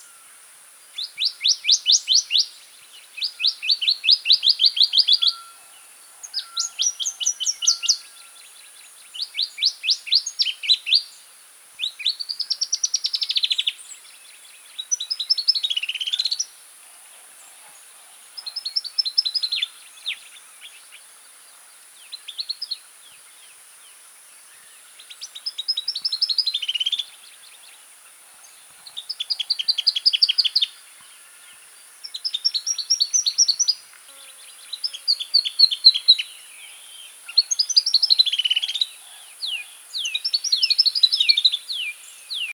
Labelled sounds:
Brown Woodland Warbler (Phylloscopus umbrovirens)
- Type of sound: song